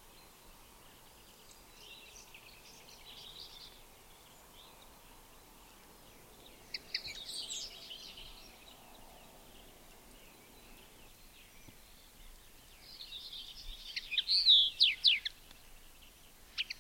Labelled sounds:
Common Linnet (Linaria cannabina)
- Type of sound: song